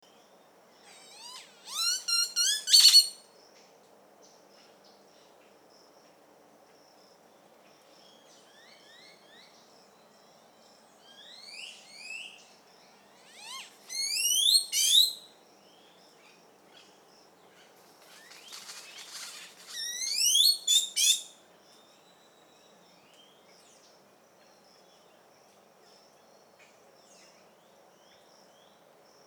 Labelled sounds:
Great-tailed Grackle (Quiscalus mexicanus)
- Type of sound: song
- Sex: female
- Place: Isla Palma, Colombia
- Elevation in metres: 10
- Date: 2017-12-24 10:30